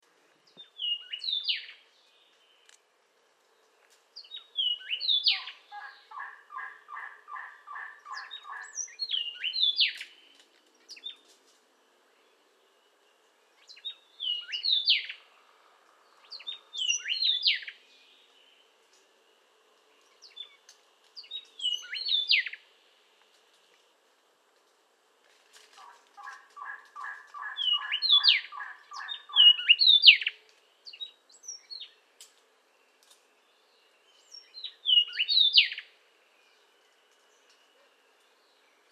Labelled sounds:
Happy Wren (Pheugopedius felix)
- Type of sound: song
- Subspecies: pallidus
- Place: Tecuitata (pueblo), Nayarit, Mexico
- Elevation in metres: 500
- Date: 2019-04-28 09:54